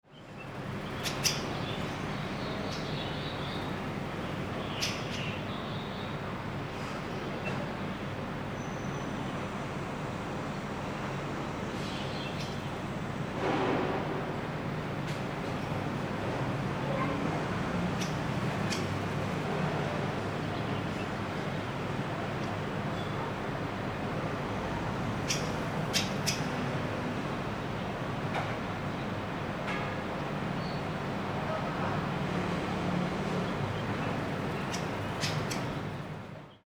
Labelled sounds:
Pacific Swallow (Hirundo tahitica)
- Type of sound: call
- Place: Palangkaraya, Central Kalimantan, Borneo, Indonesia
- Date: 2012-09-11 12:15
- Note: Pair at nest contact calls as they flew to and from nest